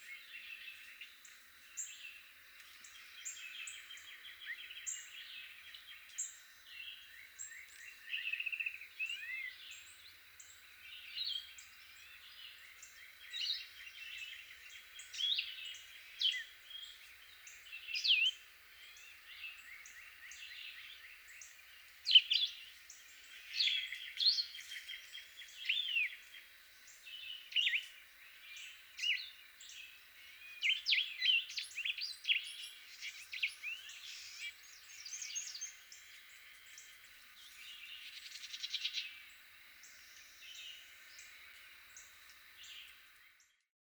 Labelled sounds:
Blue-headed Vireo (Vireo solitarius)